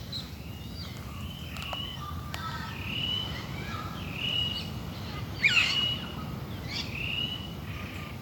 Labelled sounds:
Varied Triller (Lalage leucomela)
- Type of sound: song
- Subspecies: rufiventris
- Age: adult
- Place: Moth Block (Casuarina Coastal Reserve Land Care Group) (near Tiwi), Darwin Municipality, Northern Territory, Australia
- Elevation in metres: 10
- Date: 2021-10-26 07:33